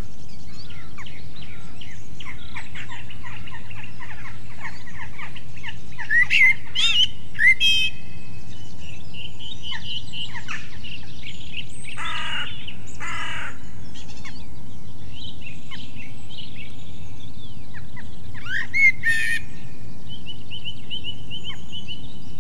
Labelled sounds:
Common Blackbird (Turdus merula)
- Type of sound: song